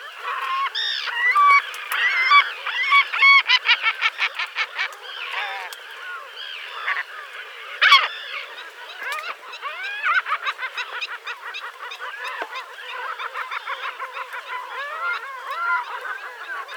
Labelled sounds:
Caspian Gull (Larus cachinnans)
- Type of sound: call
- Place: Comuna Murighiol, Județul Tulcea, Romania
- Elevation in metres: 0
- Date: 2014-05-06 06:30